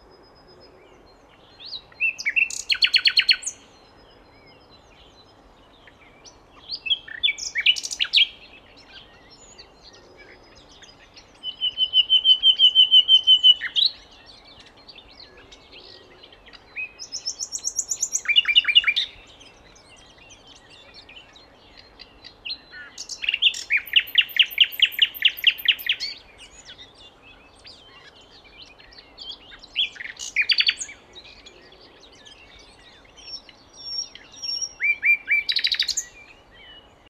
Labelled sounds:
Common Nightingale (Luscinia megarhynchos)
- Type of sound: song